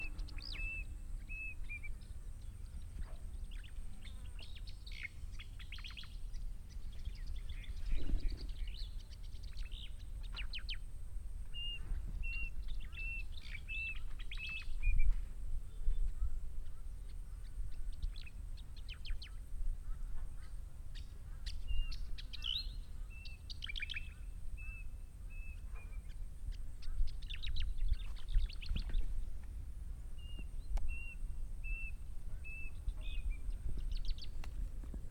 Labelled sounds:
Plaintive Cuckoo (Cacomantis merulinus)
- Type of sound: song
- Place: Barpak Jungle, Kamrup, Assam, India
- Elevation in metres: 50
- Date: 2019-04-20 10:30